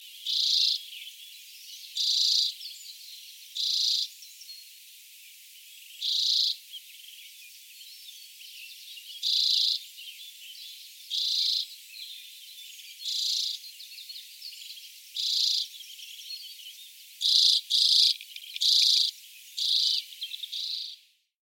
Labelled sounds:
Lesser Redpoll (Acanthis cabaret)
- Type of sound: call, flight call
- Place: Giswil, Obwalden, Obwalden, Switzerland
- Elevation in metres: 1600
- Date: 2015-06-28 08:30